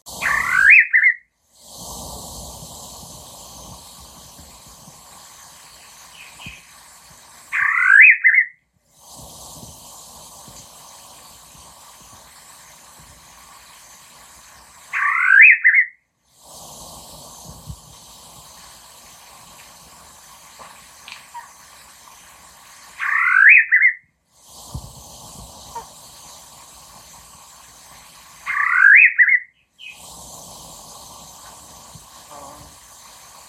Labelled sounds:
Malayan Laughingthrush (Trochalopteron peninsulae)
- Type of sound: song
- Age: adult
- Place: Near the summit of Gunung Brinchang, Cameron Highlands, Pahang, Malaysia
- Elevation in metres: 1900
- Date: 2000-05-15 11:42
- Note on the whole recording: Except for removing the extraneous hissing sounds during recording, the recording was not modified at all. This species is endemic to the Thai-Malay Peninsula and is a monotypic species with no subspecies recognized. The individual was in a tangle of ferns on the slope beside the road. It was duetting with another individual nearby. The weather was bright and sunny except for intermittent periods of mist. This is a later recording of this individual